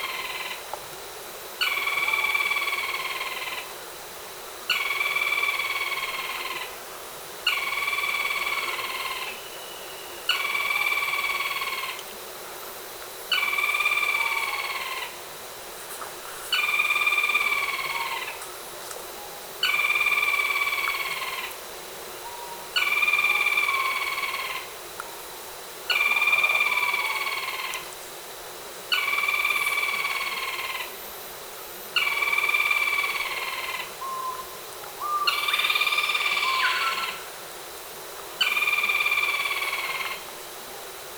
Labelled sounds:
Olive-backed Foliage-gleaner (Automolus infuscatus)
- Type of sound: song